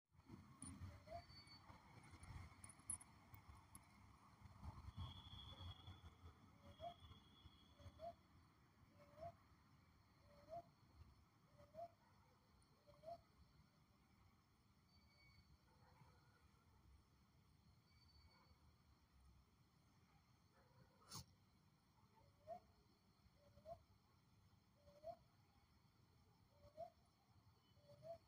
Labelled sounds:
Brown Hawk-Owl (Ninox scutulata)
- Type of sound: call
- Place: Wildlife Institute of India Campus, Uttarakhand, India
- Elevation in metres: 600
- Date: 2024-03-10 20:28